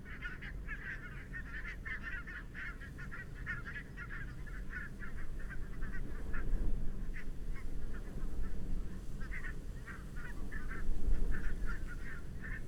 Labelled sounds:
Barnacle Goose (Branta leucopsis)